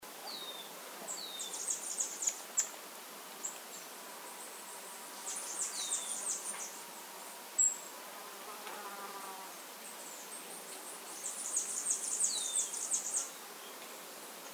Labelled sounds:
Bananaquit (Coereba flaveola)
- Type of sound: call, song
- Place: RNA Arrierito Antioqueño, Anorí, Antioquia, Colombia
- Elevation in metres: 1700
- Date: 2017-01-22 09:57